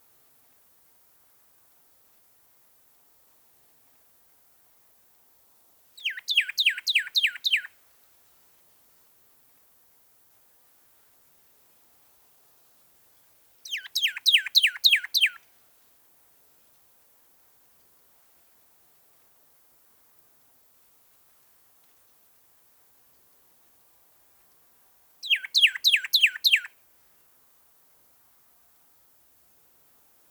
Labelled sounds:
Pyrrhuloxia (Cardinalis sinuatus)
- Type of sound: song